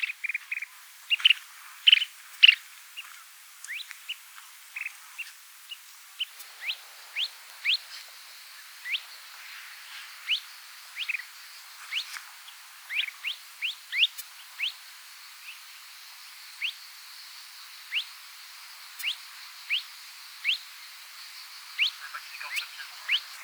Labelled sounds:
Kentish Plover (Charadrius alexandrinus)
- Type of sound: alarm call, call, flight call, various calls
- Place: Hyères, Var, Provence-Alpes-Côte d'Azur, France
- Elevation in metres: 0
- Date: 2017-06-23 09:00